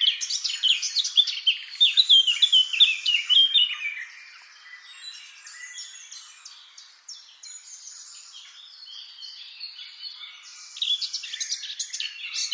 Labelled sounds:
Eurasian Blackcap (Sylvia atricapilla)
- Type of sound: song